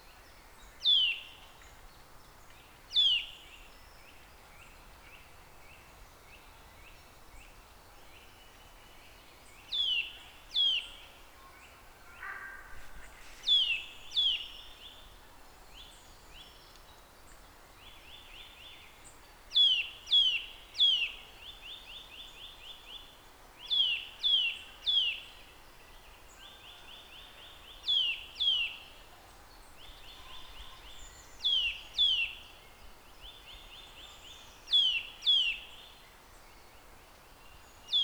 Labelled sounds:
Eurasian Nuthatch (Sitta europaea)
- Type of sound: song